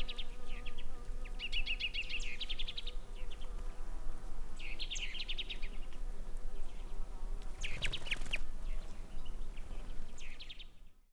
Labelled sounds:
Common Chaffinch (Fringilla coelebs)
- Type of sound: call